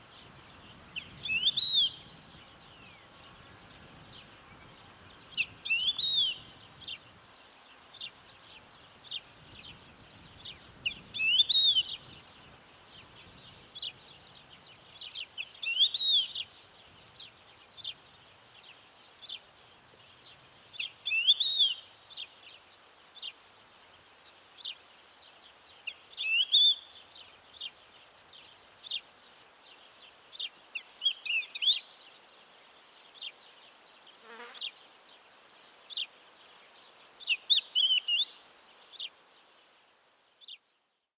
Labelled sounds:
Thekla's Lark (Galerida theklae)
- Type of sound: call